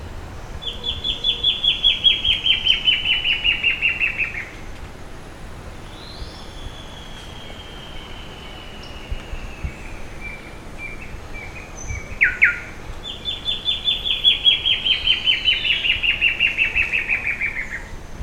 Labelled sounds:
Ash-breasted Antbird (Myrmoborus lugubris)
- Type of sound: song
- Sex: male
- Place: Novo Airão, Amazonas, Brazil
- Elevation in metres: 30
- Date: 2017-01-22 07:00